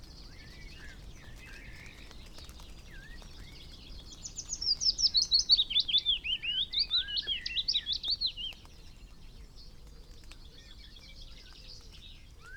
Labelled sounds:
Willow Warbler (Phylloscopus trochilus)
- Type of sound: song